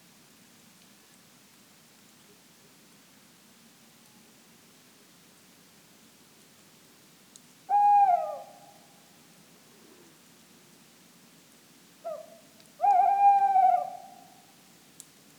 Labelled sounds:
Tawny Owl (Strix aluco)
- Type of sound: song